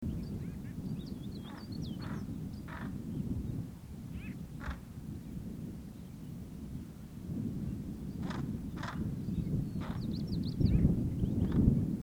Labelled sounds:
Carrion Crow (Corvus corone)
- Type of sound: alarm call
- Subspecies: orientalis
- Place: Gaish, Kosmostantsia, Ile Alatau State National Park, Kazakhstan
- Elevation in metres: 3000
- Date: 2007-05-15